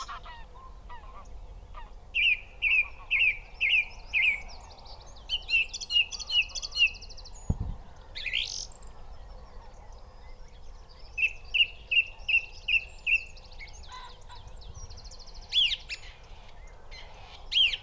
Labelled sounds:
Song Thrush (Turdus philomelos)
- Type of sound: song